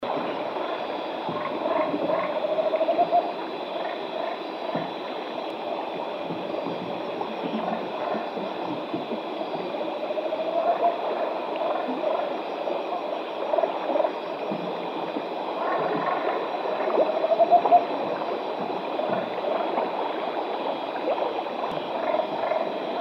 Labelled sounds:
Tropical Screech Owl (Megascops choliba)
- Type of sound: song
- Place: Rio Cuchichá, Parque Estadual Chandless, Manoel Urbano, Acre, Brazil
- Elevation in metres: 200
- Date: 2008-02-24 18:30